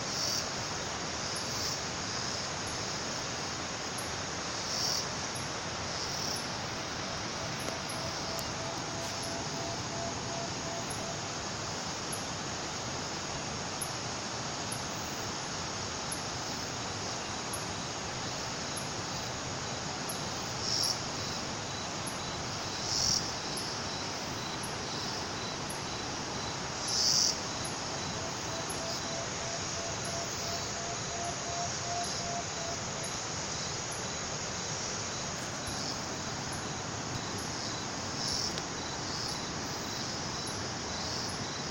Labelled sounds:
Plain-backed Antpitta (Grallaria haplonota)
- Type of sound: song
- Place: PNN Tatamá - Cerro Montezuma, Colombia
- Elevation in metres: 1600
- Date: 2018-04-11 16:30